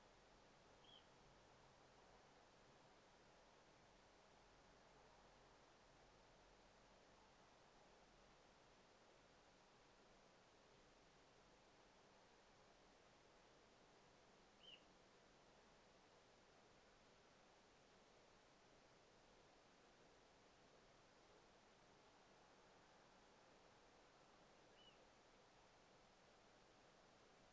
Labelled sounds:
Eurasian Oystercatcher (Haematopus ostralegus)
- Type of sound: nocturnal flight call
- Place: Minnertsga, Waadhoeke, Friesland, Netherlands
- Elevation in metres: 0
- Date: 2021-05-18 04:00